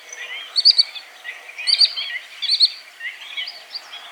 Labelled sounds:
Wood Sandpiper (Tringa glareola)
- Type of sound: flight call
- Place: Vauvert, Gard, Occitanie, France
- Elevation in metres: 0
- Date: 2017-07-29 08:00